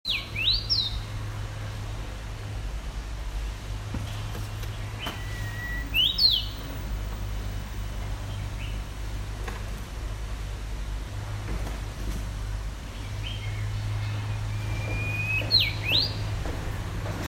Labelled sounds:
Brown-flanked Bush Warbler (Horornis fortipes)
- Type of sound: song
- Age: adult
- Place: Xixiangtang District, Nanning, Guangxi Zhuang Autonomous Region, China
- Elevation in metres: 90
- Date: 2023-03-04 10:00